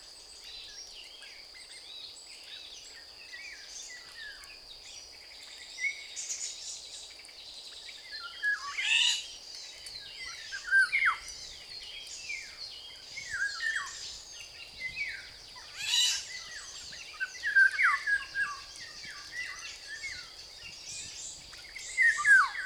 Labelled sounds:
Eurasian Golden Oriole (Oriolus oriolus)